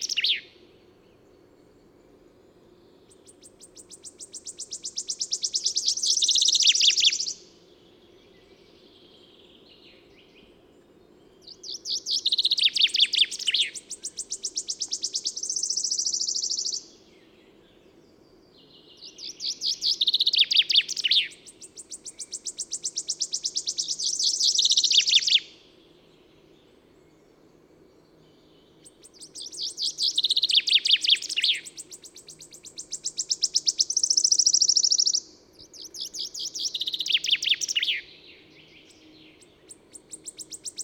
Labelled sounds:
Wood Warbler (Phylloscopus sibilatrix)
- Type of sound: song